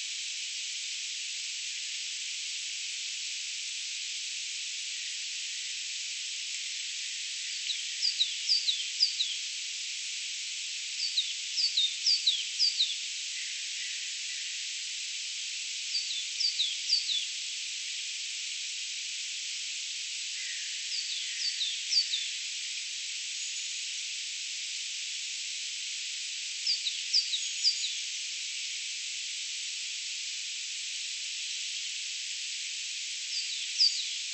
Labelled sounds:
Coal Tit (Periparus ater)
- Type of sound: song